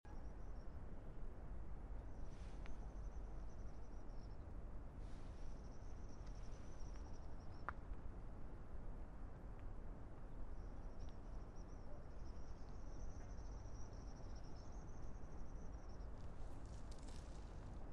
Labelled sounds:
Andean Swift (Aeronautes andecolus)
- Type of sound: call
- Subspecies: parvulus
- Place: Huarochirí, Lima, Peru
- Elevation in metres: 1300
- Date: 2016-07-31 06:30
- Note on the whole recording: Calls from a distant flock (c. 400 m away)